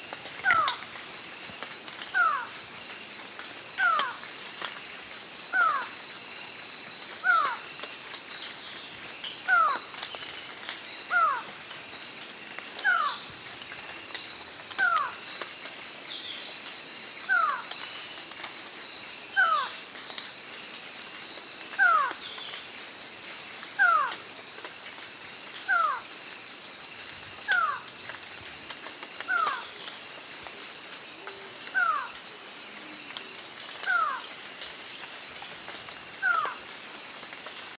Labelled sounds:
White-shouldered Antshrike (Thamnophilus aethiops)
- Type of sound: call